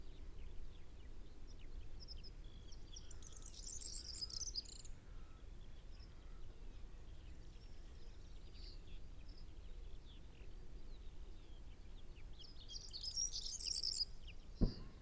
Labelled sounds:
Corn Bunting (Emberiza calandra)
- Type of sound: song
- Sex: male
- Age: adult
- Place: Ryedale District, (near West Lutton), North Yorkshire, England, United Kingdom
- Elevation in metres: 100
- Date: 2021-04-09 07:21